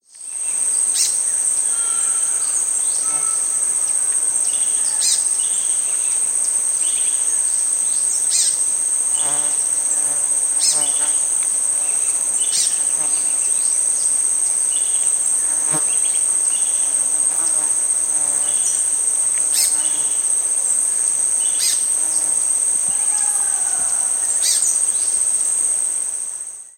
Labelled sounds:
Red-legged Honeycreeper (Cyanerpes cyaneus)
- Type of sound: call
- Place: Roura, Montagne des Chevaux, French Guiana
- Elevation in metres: 110
- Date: 2019-09-29 17:30